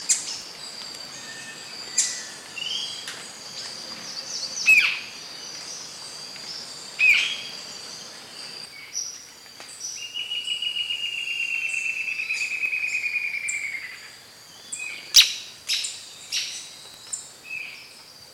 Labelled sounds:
White-browed Antbird (Myrmoborus leucophrys)
- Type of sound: call, song
- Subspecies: erythrophrys
- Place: Obra la Toma, Tachira, Venezuela
- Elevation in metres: 1100
- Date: 2000-08-03 07:30
- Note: ID certainty 100%. (Archiv. tape 115 side A track 40 seq. A)